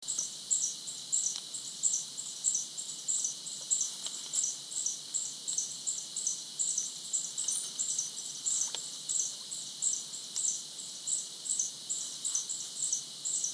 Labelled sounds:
Purple-crowned Plovercrest (Stephanoxis loddigesii)
- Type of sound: song
- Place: Canoinhas, Santa Catarina, Brazil
- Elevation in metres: 750
- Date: 2016-03-13 07:00
- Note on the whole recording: FCF1623 - Fonoteca Casa da Floresta